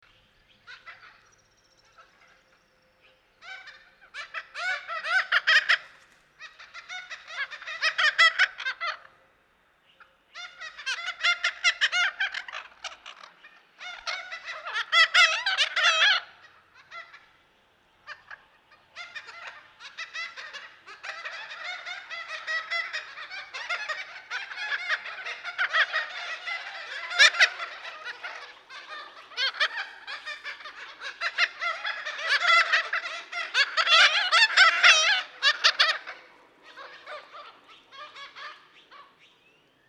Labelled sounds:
Maroon-fronted Parrot (Rhynchopsitta terrisi)
- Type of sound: call
- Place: El Hondable nesting cliffs, Nuevo León, Mexico
- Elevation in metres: 2400
- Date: 2016-06-08 11:00
- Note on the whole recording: Calls from a flock of 12 or so birds perched. Most of the flock flies out towards the end of the cut, and then the final two birds call a bit and also fly out